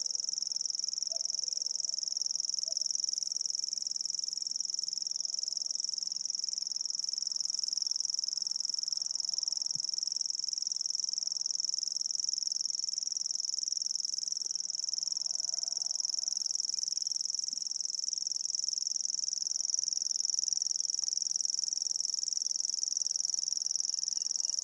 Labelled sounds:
Common Grasshopper Warbler (Locustella naevia)
- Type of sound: song